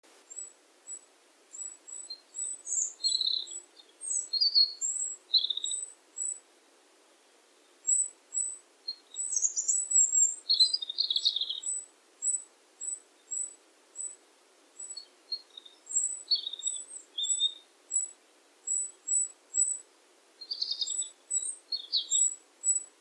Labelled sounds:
European Robin (Erithacus rubecula)
- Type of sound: song
- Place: augsburg-siebentischwald-ehem. behringer hof, Germany
- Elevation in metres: 500
- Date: 2017-04-06 17:30
- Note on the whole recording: "subsong" -- in mixed forest - sound was trapped ..habi:INslehe-rand ...& Regulus regulus? (frightening call) ...or Certhia familiaris??